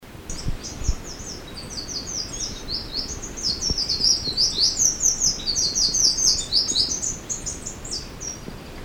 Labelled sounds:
Spectacled Whitestart (Myioborus melanocephalus)
- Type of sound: song
- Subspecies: ruficoronatus
- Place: Imbabura: 10 km NW Cuellaje, Cord. de Toisan, Ecuador
- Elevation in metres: 3200
- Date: 1991-09-16